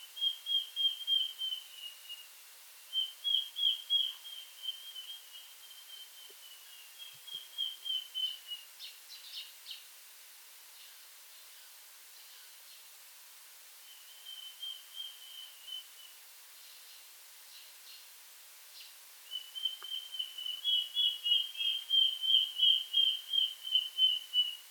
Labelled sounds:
Black-faced Antbird (Myrmoborus myotherinus)
- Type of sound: song